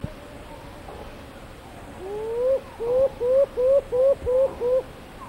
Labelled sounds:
Orange-bellied Fruit Dove (Ptilinopus iozonus)
- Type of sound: song
- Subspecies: humeralis
- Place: Tangguh, West Papua, Indonesia
- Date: 2002-04-01 16:22